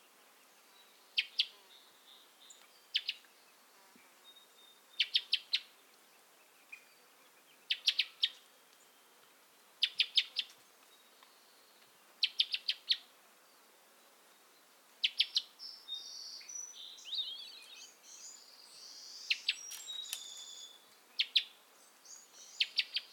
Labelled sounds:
Hermit Thrush (Catharus guttatus)